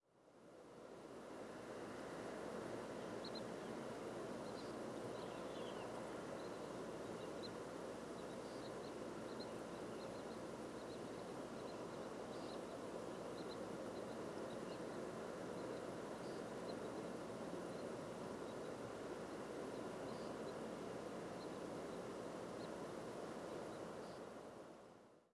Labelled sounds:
Wood Sandpiper (Tringa glareola)
- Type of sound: nocturnal flight call
- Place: Landsort, Nynäshamn Municipality, Stockholms län, Sweden
- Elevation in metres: 10
- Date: 2023-07-25 01:30
- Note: Distant flock at night